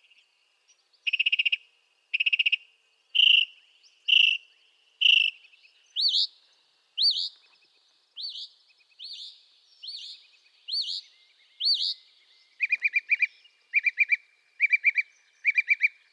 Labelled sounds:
Northern Mockingbird (Mimus polyglottos)